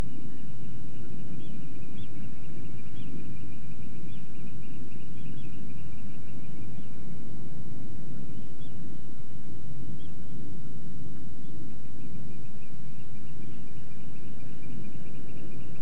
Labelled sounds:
Little Ringed Plover (Charadrius dubius)
- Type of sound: nocturnal flight call
- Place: Carne, Wexford, County Wexford, Ireland
- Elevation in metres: 0
- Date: 2022-07-26 05:00